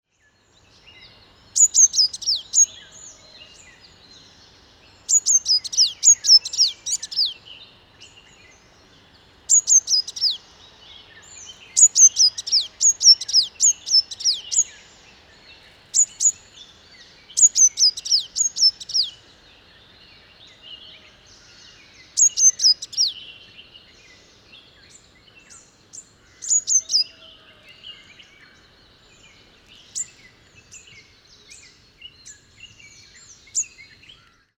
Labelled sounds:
Purple-rumped Sunbird (Leptocoma zeylonica)
- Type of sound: song
- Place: GKVK Campus, Bangalore, Karnataka, India
- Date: 2019-04-02 6:15